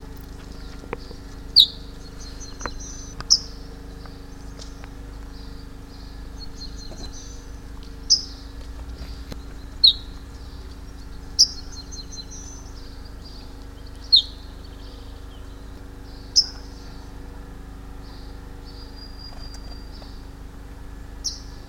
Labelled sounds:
Cretzschmar's Bunting (Emberiza caesia)
- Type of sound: call, song
- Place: Limasol, Cyprus
- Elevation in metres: 850
- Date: 2018-05-28 18:00